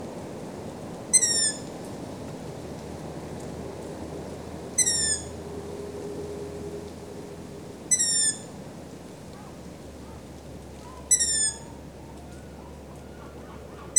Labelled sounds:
Long-eared Owl (Asio otus)
- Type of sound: begging call, call
- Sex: female
- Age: juvenile
- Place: Terceira Island (near Raminho), Açores, Portugal
- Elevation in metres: 130
- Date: 2022-07-06 22:00
- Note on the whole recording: 3 Chicks that should be around 8 weeks old. The female barks two times